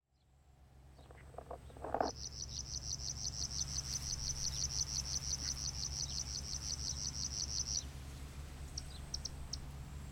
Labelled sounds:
Delicate Prinia (Prinia lepida)
- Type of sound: song
- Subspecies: carpenteri
- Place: Harbour Marsh, Sila, United Arab Emirates
- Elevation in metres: 10
- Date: 2021-05-01 11:30